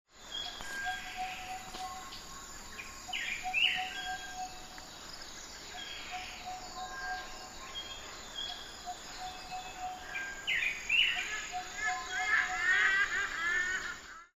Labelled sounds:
Lowland Sooty Boubou (Laniarius leucorhynchus)
- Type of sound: song
- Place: Mabira forest, Uganda
- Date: 2022-06-13 08:30